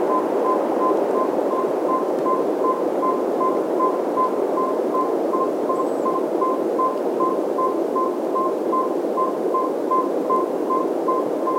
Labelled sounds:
Northern Saw-whet Owl (Aegolius acadicus)
- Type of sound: begging call, song
- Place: Cedar Spring, San Gabriel Mountains, Los Angeles County, California, United States
- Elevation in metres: 2100
- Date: 2020-05-23 20:22